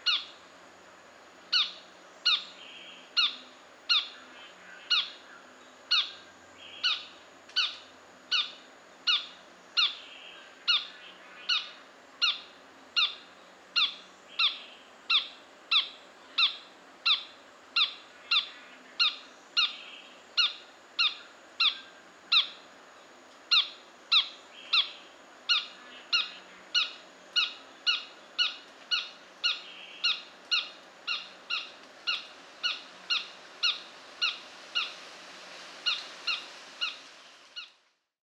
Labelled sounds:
Saffron-crested Tyrant-Manakin (Neopelma chrysocephalum)
- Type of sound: call